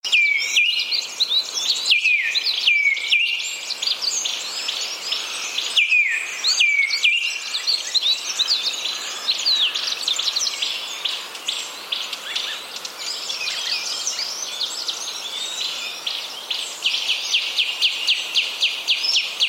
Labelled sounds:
African Emerald Cuckoo (Chrysococcyx cupreus)
- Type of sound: call
- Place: Port Elizabeth, Port Elizabeth, Eastern Cape, South Africa
- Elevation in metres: 140
- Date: 2015-10-31 06:00